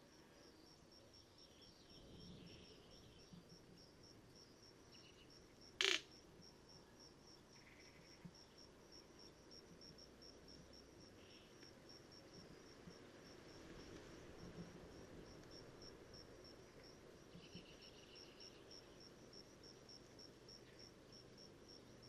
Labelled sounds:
Greater Roadrunner (Geococcyx californianus)
- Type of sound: bill rattle